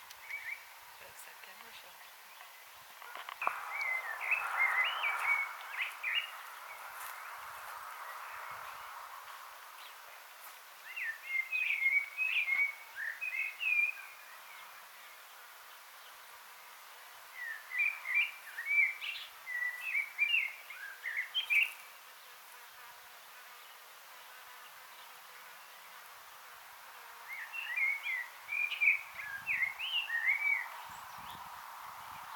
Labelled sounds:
Common Blackbird (Turdus merula)
- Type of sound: subsong